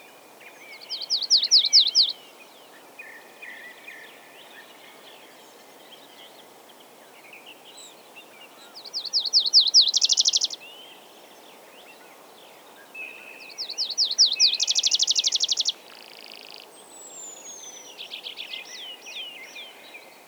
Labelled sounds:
Tree Pipit (Anthus trivialis)
- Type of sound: song